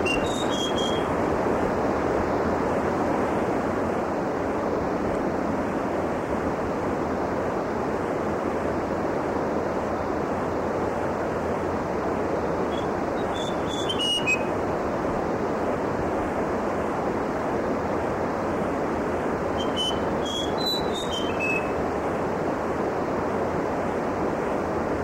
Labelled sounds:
Lesser Ground Robin (Amalocichla incerta)
- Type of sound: song